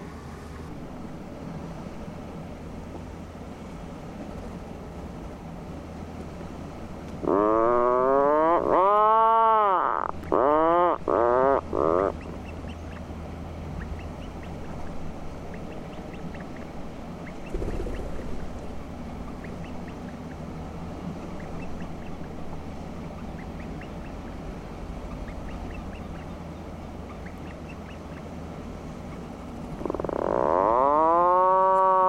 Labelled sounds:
Atlantic Puffin (Fratercula arctica)
- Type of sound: call